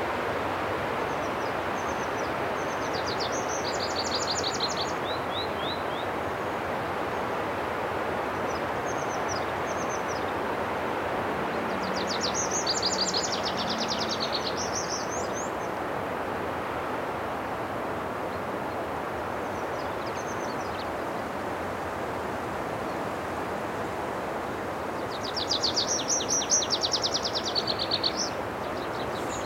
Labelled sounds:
Tree Pipit (Anthus trivialis)
- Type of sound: song